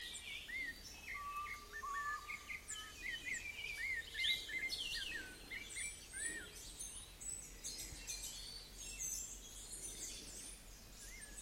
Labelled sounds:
White-throated Antpitta (Grallaria albigula)
- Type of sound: song
- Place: Mesada Las Colmenas, P. N. Calilegua, Jujuy, Argentina
- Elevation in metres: 1200
- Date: 2011-10-09 12:39
- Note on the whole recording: Natural vocalisation. Distance to mic. 15m, seen singing from on/very near ground